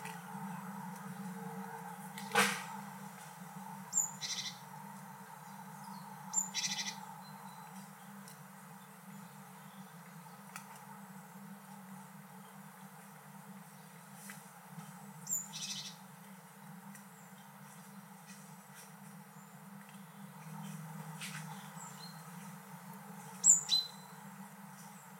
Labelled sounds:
Great Tit (Parus major)
- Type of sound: alarm call